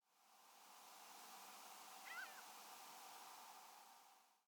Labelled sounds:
Mediterranean Gull (Ichthyaetus melanocephalus)
- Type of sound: nocturnal flight call
- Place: Panazol, Haute-Vienne, Nouvelle-Aquitaine, France
- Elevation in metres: 300
- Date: 2022-04-19 02:38